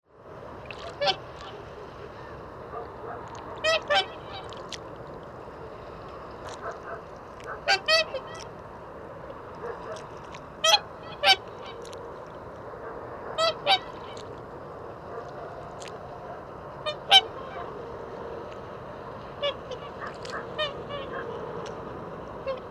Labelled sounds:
Whooper Swan (Cygnus cygnus)
- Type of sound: alarm call, call, duet, flight call
- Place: Gmina Kikół (near Wolęcin), Powiat lipnowski, Kujawsko-Pomorskie, Poland
- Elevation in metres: 110
- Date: 2024-02-14 15:00